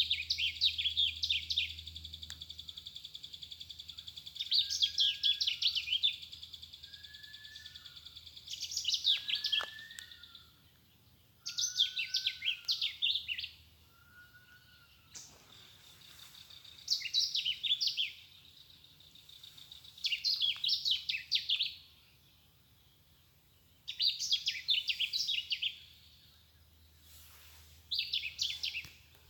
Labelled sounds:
Lemon-bellied Flyrobin (Microeca flavigaster)
- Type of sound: dawn song